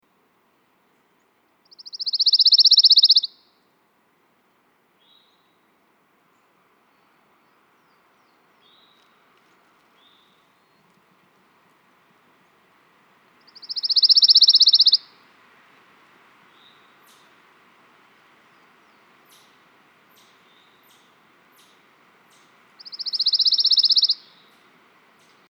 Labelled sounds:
Pine Warbler (Setophaga pinus)
- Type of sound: song
- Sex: male
- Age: adult
- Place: Lancy Brook Wetlands Brookline / Mason, Hillsborough County, New Hampshire, United States
- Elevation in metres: 110
- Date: 2020-05-04 08:00